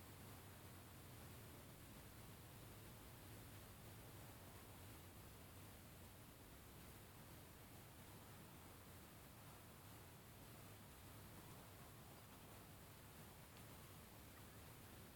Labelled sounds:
Cream-colored Courser (Cursorius cursor)
- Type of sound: alarm call